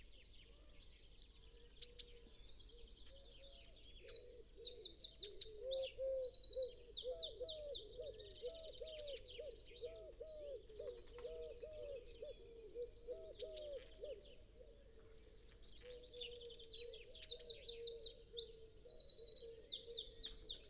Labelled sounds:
Eurasian Blue Tit (Cyanistes caeruleus)
- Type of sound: call